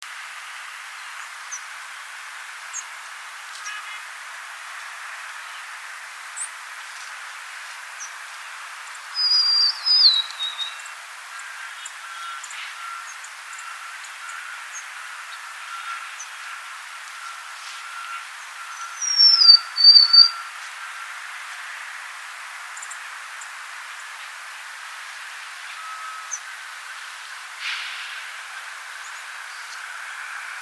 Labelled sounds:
Golden-crowned Sparrow (Zonotrichia atricapilla)
- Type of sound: call, song
- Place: Willamette Bluff, North Portland, Multnomah County, Oregon, United States
- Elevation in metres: 50
- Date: 2018-12-14 12:00